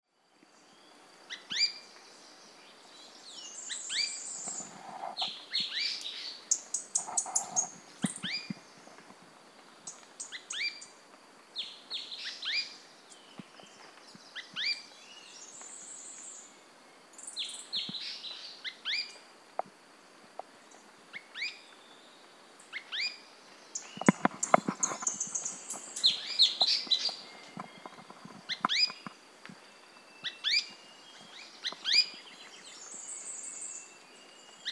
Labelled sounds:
Azara's Spinetail (Synallaxis azarae)
- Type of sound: song
- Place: RE Cerro Plateado (west border) - Cordillera del Cóndor, Ecuador
- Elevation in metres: 2000
- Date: 2016-09-05 10:00